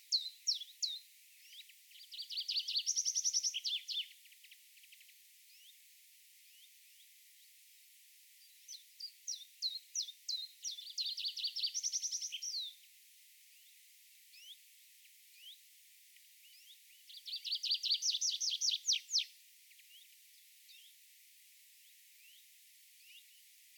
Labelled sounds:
Tree Pipit (Anthus trivialis)